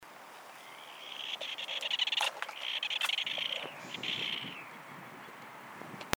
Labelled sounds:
Black Rail (Laterallus jamaicensis)
- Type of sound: call
- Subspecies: murivagans
- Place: Ventanilla Beach, Lima dept., Peru
- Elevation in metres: 0
- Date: 2013-07-18 13:00
- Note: Response to playback of 'pow' and growl calls from unseen bird (same as in XC142896) in brackish bullrush/Salicornia marsh